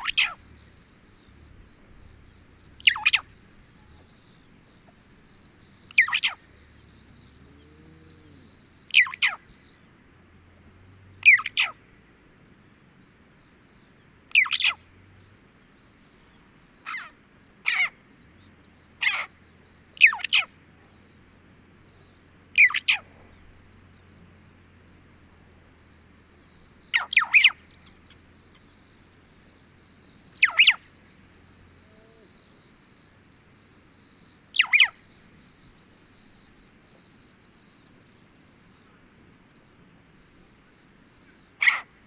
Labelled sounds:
Red-billed Chough (Pyrrhocorax pyrrhocorax)
- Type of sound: call